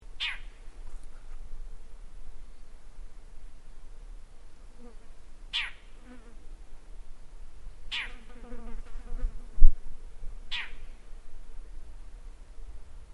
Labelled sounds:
Long-tailed Mockingbird (Mimus longicaudatus)
- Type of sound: call
- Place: Chaparri Lodge, Lambayeque, Peru
- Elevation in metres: 440
- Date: 2011-05-09 18:10
- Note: late-evening contact (?) calls by solo individual